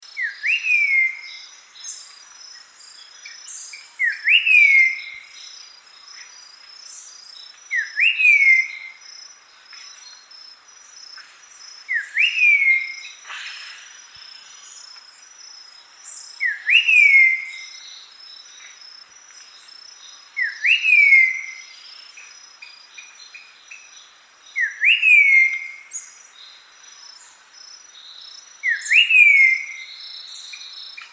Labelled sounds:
Slate-colored Grosbeak (Saltator grossus)
- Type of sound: song
- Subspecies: grossus
- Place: La Escalera, Bolívar, Venezuela
- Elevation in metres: 1400
- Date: 2009-03-23